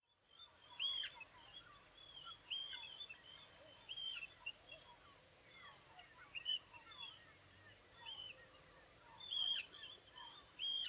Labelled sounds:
Black Guillemot (Cepphus grylle)
- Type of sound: call
- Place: Lövöbådan, Västerbottens län, Sweden
- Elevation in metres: 0
- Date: 2019-05-20 04:00